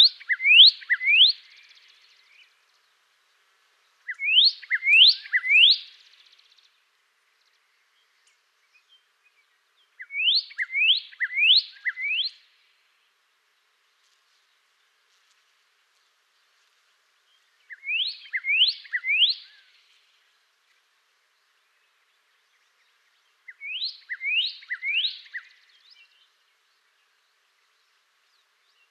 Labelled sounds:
Pyrrhuloxia (Cardinalis sinuatus)
- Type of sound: song